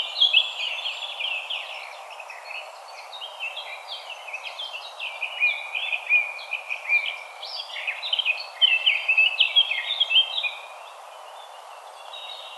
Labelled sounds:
Eurasian Blackcap (Sylvia atricapilla)
- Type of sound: song